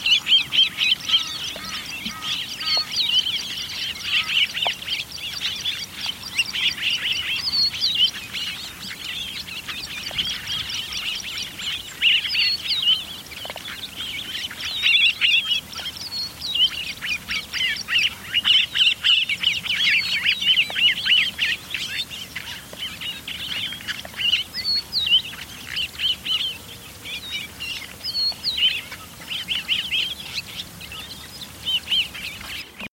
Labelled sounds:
Pied Starling (Lamprotornis bicolor)
- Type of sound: call